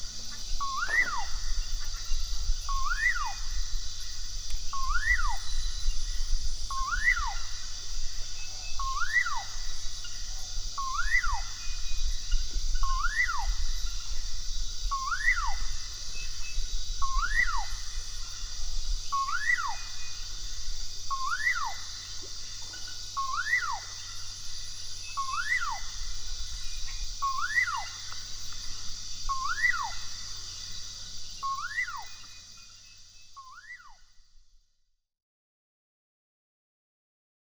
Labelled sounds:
Pauraque (Nyctidromus albicollis)
- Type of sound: song